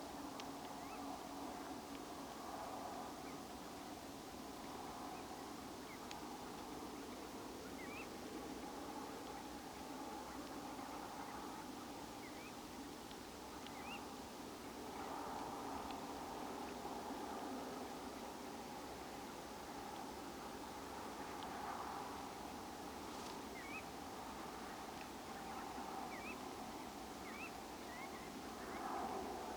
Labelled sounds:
Red Knot (Calidris canutus)
- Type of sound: nocturnal flight call
- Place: Beaumont Saint-Cyr, Vienne, Nouvelle-Aquitaine, France
- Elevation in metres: 130
- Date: 2019-08-12 23:30
- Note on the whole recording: 2 migrant birds